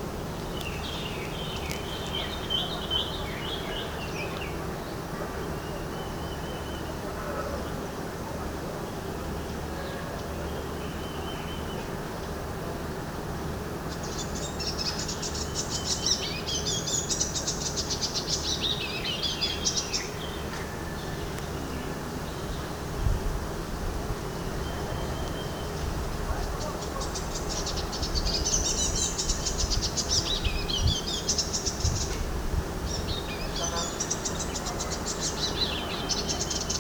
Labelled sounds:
Western Olivaceous Warbler (Iduna opaca)
- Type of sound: song